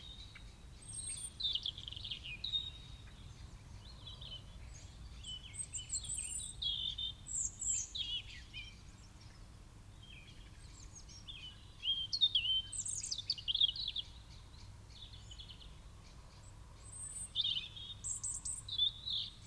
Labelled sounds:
European Robin (Erithacus rubecula)